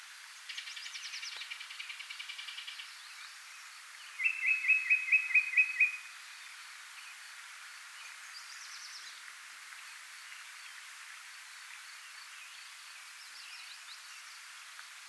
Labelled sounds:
Yellow-breasted Chat (Icteria virens)
- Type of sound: song
- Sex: male
- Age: adult
- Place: Bake Oven Creek, Maupin, Wasco County, Oregon, United States
- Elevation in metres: 280
- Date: 2020-06-11 14:37